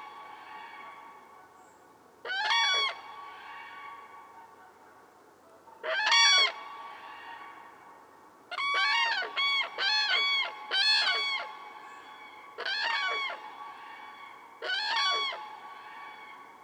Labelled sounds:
Common Crane (Grus grus)
- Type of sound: call